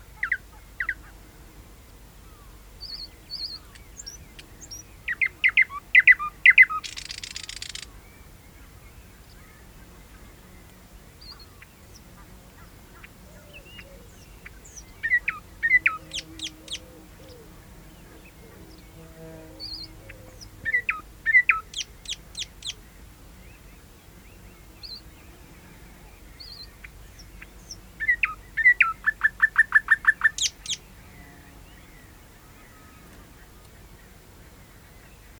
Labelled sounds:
Thrush Nightingale (Luscinia luscinia)
- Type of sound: song